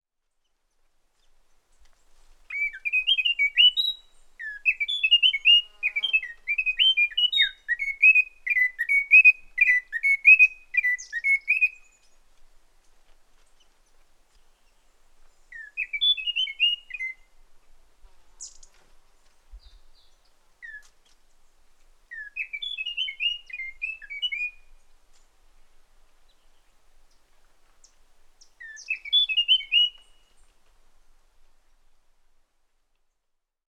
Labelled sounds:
Munchique Wood Wren (Henicorhina negreti)
- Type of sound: song
- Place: Montezuma Peak Road, Pueblo Rico, Risaralda, W Andes - Tatama National Park, Colombia
- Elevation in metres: 2500